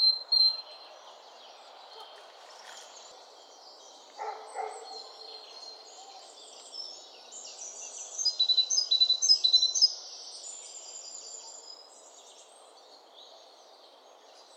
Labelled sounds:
Great Tit (Parus major)